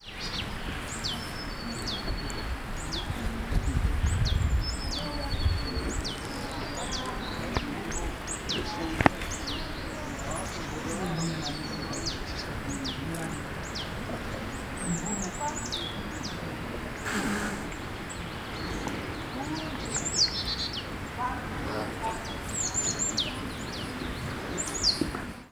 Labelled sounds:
Marsh Tit (Poecile palustris)
- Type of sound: call
- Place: Červenica, Prešov, Prešovský kraj, Slovakia
- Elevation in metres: 600
- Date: 2022-04-15 09:00